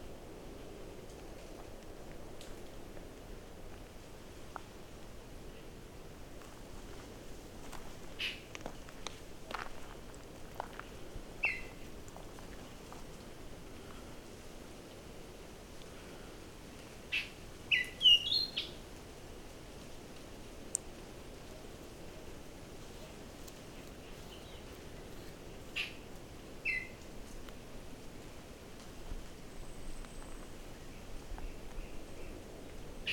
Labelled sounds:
Cook Reed Warbler (Acrocephalus kerearako)